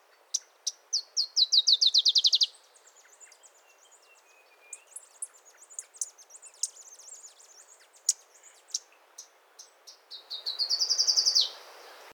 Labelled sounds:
Black-crested Warbler (Myiothlypis nigrocristata)
- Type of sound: song